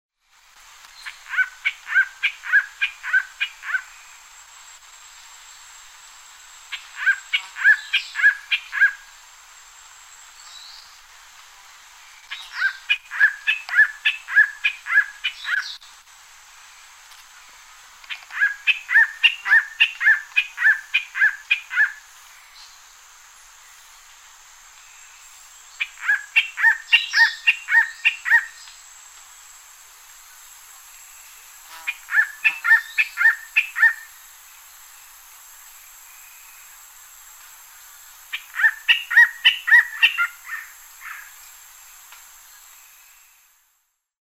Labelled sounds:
Jet Antbird (Cercomacra nigricans)
- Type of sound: song
- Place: Caño Colorado, Monagas 0 -, Venezuela
- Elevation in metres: 20
- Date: 1994-07-16